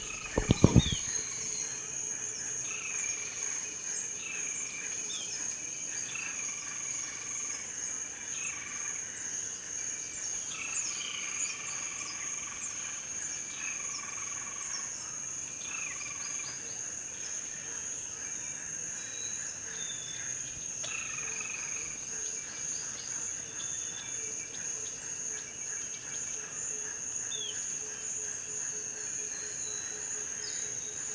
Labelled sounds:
Sabine's Puffback (Dryoscopus sabini)
- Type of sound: call
- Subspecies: sabini
- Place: Bobiri Butterfly Reserve, Ghana
- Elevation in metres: 100
- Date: 2021-11-04 10:00